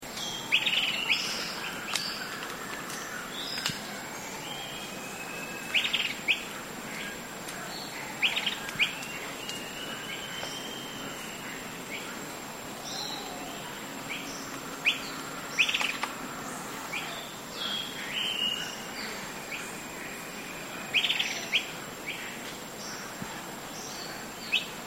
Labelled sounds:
Slender-footed Tyrannulet (Zimmerius gracilipes)
- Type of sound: call
- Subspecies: gilvus
- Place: Flor d'Oro, Noel Kempff Mercado NP, Santa Cruz, Bolivia
- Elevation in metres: 200
- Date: 1994-03-09 9:30
- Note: Certainty: 95%. Not seen Swamp trail. Along the water. Sunny